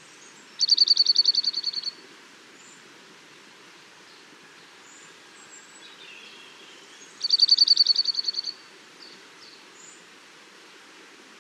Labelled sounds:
Cirl Bunting (Emberiza cirlus)
- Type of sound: song